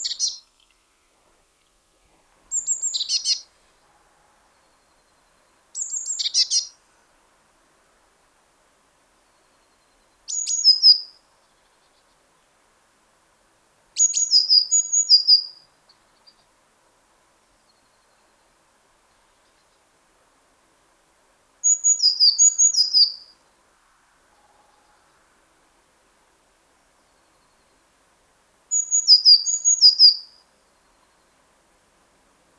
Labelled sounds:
Eurasian Blue Tit (Cyanistes caeruleus)
- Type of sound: song